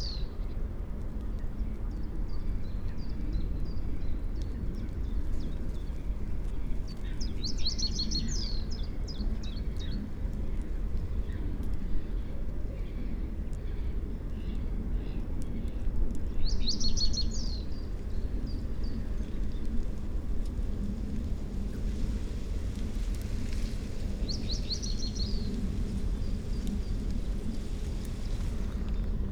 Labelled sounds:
Common Reed Bunting (Emberiza schoeniclus)
- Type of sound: song